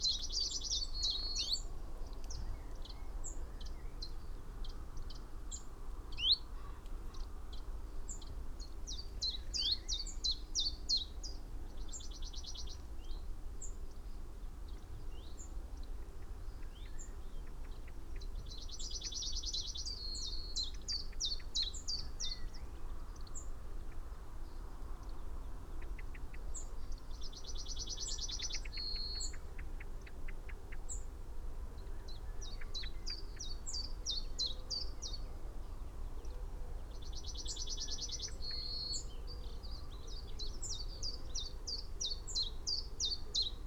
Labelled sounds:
Common Chiffchaff (Phylloscopus collybita)